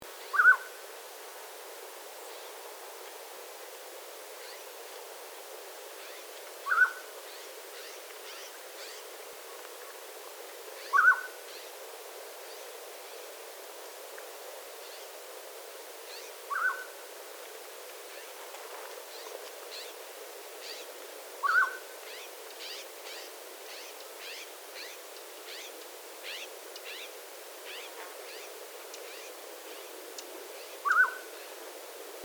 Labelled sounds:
Mountain Quail (Oreortyx pictus)
- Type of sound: call
- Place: Figeurao Mountain Road, Santa Barbara Co., California, United States
- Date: 2009-01-05 11:00
- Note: very distant bird calling in response to playback